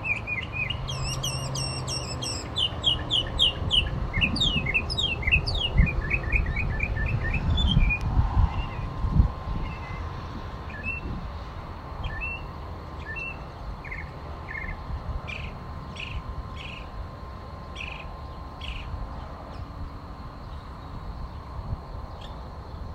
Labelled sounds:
Northern Mockingbird (Mimus polyglottos)